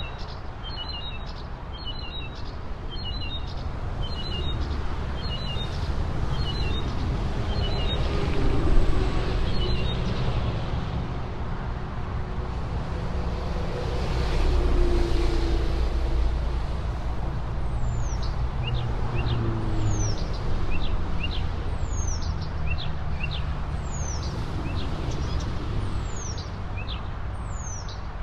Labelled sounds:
Blyth's Reed Warbler (Acrocephalus dumetorum)
- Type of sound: song